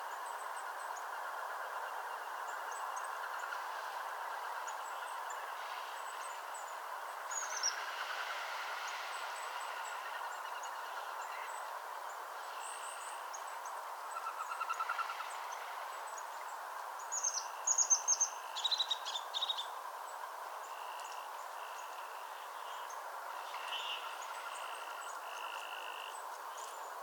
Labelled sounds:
European Crested Tit (Lophophanes cristatus)
- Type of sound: call